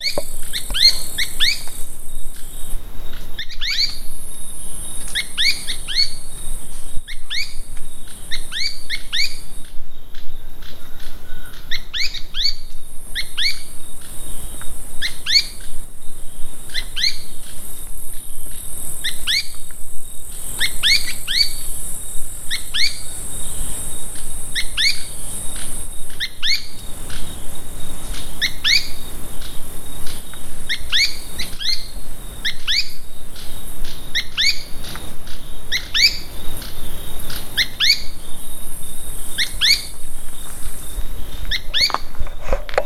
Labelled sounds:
Azara's Spinetail (Synallaxis azarae)
- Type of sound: song
- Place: AICA La Patasola, Vereda Boquía, Salento, Quindio, Colombia
- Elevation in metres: 2300
- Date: 2012-07-22 07:30
- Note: Ref OHM100g. Rewritten to XC128590. Two birds Singing in shrubs along the edge forest. 10m to mic. Montane Forest